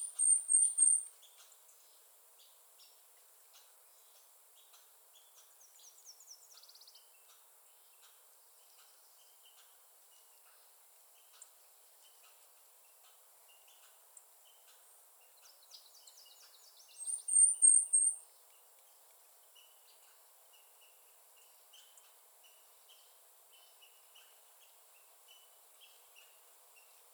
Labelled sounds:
Cape May Warbler (Setophaga tigrina)
- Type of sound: song